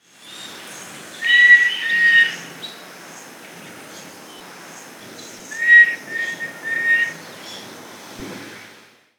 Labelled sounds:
Mangrove Robin (Peneothello pulverulenta)
- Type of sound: song
- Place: Cairns North, Cairns Regional, Queensland, Australia
- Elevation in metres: 0
- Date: 2017-01-22 07:00